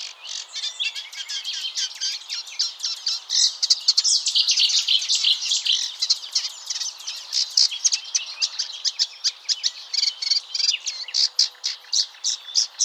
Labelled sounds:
Eurasian Reed Warbler (Acrocephalus scirpaceus)
- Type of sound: song